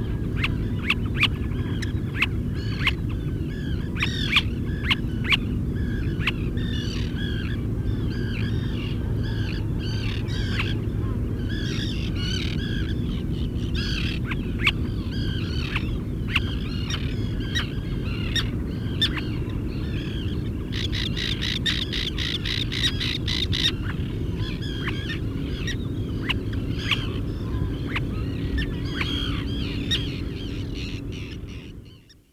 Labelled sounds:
Semipalmated Plover (Charadrius semipalmatus)
- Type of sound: call